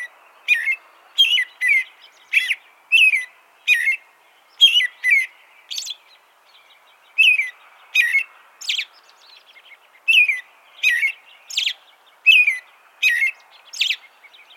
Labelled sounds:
American Robin (Turdus migratorius)
- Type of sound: song